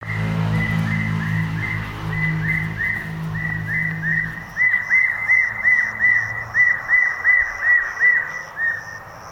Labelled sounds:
Spotted Thick-knee (Burhinus capensis)
- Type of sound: call
- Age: adult
- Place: Fleurdal, Bloemfontein, Free State, South Africa
- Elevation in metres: 1400
- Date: 2022-02-11 18:30